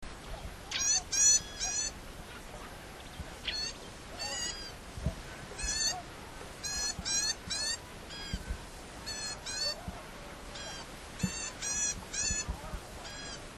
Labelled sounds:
Grey-backed Camaroptera (Camaroptera brevicaudata)
- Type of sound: song
- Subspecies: griseigula
- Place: Gwassi Hills, Kenya
- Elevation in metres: 1900
- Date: 2011-01-19 11:45